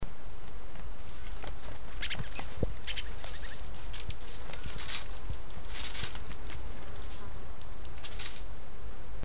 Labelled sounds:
Baird's Junco (Junco bairdi)
- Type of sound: call, song
- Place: Sierra Los Pinos above San Antonio de la Sierra, Baja Sur, Mexico
- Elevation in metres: 1600
- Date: 2007-03-20 11:00
- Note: GPS 23° 36.210’ 109° 55.556’